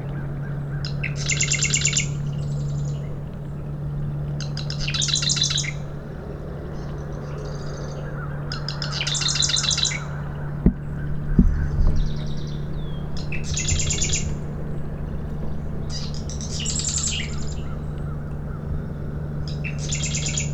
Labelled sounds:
Marsh Wren (Cistothorus palustris)
- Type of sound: song